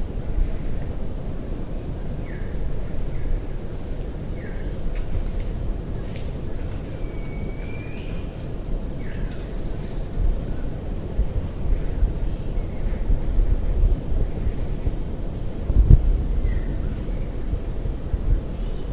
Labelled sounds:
Scarlet-rumped Cacique (Cacicus microrhynchus)
- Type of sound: song